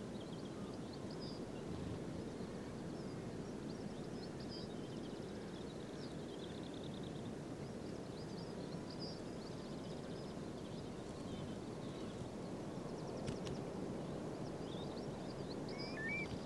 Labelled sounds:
Dunnock (Prunella modularis)
- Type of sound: song